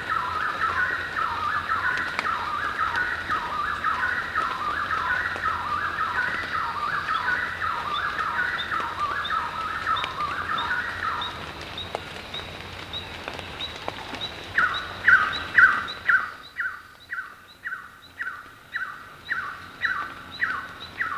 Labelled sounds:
Chestnut Wood Quail (Odontophorus hyperythrus)
- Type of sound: song